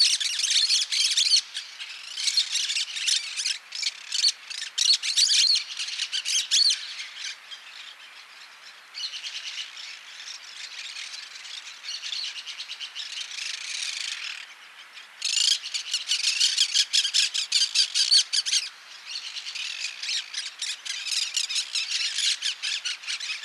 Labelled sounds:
Cliff Parakeet (Myiopsitta luchsi)